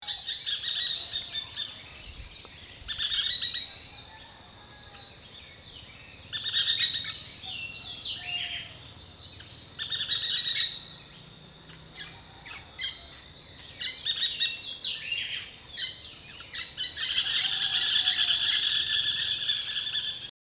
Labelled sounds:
Venezuelan Parakeet (Pyrrhura emma)
- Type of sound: call, song
- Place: Cerro Humo, Paria Peninsula, Venezuela
- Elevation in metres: 780
- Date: 2014-07-30 15:00